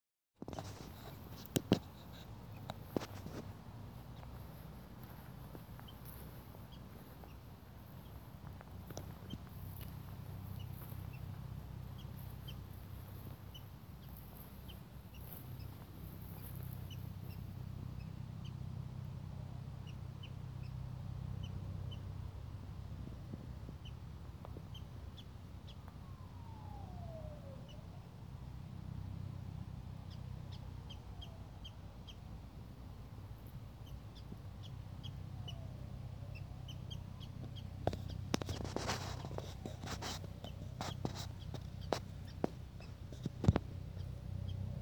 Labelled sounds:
Water Rail (Rallus aquaticus)
- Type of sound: alarm call
- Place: Prague, Hlavní město Praha, Hlavní město Praha, Czech Republic
- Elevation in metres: 240
- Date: 2018-11-28 13:30